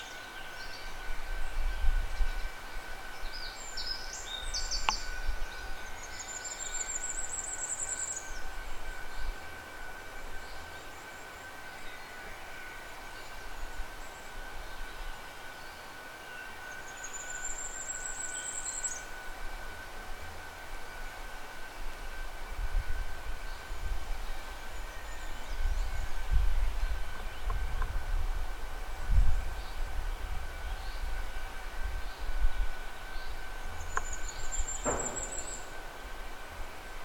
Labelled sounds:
Common Firecrest (Regulus ignicapilla)
- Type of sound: song